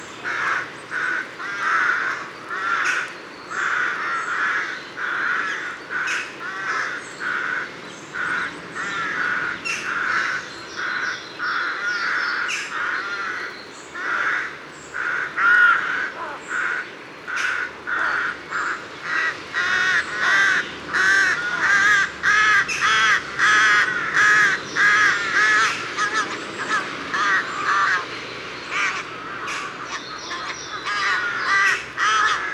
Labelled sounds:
Rook (Corvus frugilegus)
- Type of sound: call
- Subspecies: frugilegus
- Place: Bauska, Latvia
- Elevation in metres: 20
- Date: 2008-05-15 06:33
- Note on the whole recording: Recorded at a breeding colony